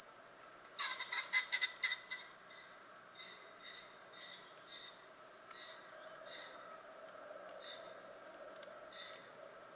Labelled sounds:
Common Pheasant (Phasianus colchicus)
- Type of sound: flight call
- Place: Kudowa-Zdrój, Powiat kłodzki, Dolnośląskie, Poland
- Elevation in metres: 360
- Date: 2020-10-23 07:00